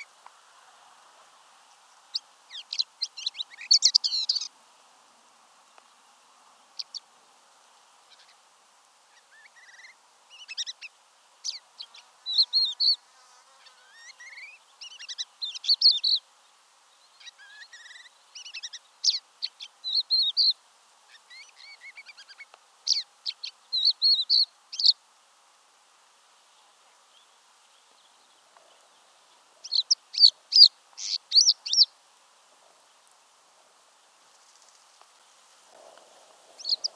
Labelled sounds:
Thekla's Lark (Galerida theklae)